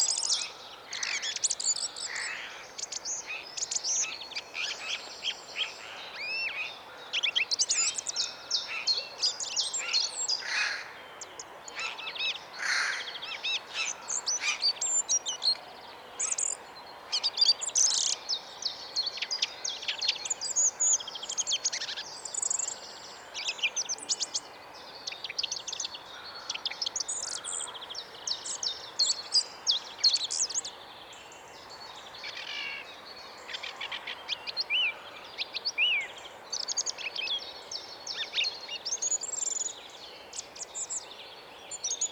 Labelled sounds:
Song Thrush (Turdus philomelos)
- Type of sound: subsong